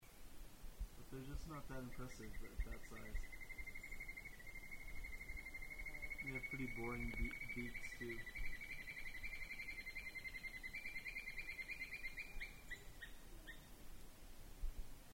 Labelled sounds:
Tyrannine Woodcreeper (Dendrocincla tyrannina)
- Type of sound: call
- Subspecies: tyrannina
- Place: Ventanas Peak Road, Jardin, Antioquia, W Andes, Colombia
- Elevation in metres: 2800
- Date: 2013-02-19 12:00